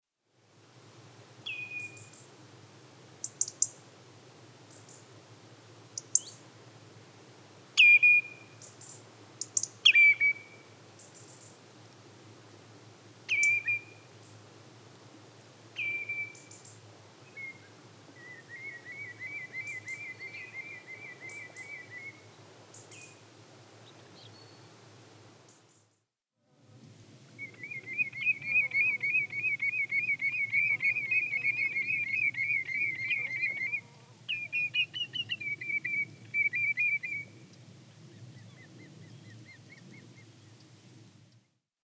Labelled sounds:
Common Redshank (Tringa totanus)
- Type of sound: call, song
- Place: Röder (Norrskärgården), Blidö, Sweden
- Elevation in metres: 10
- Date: 2016-05-05 08:10